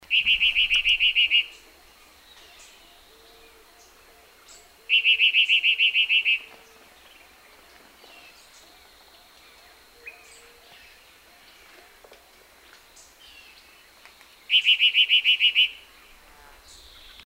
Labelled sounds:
Mangrove Vireo (Vireo pallens)
- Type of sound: song
- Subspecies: semiflavus
- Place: Tikal National Park, old airstrip, Peten, Guatemala
- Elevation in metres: 240
- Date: 2013-03-11 07:00
- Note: Several birds seen next to the airstrip where the mangroves and the ponds are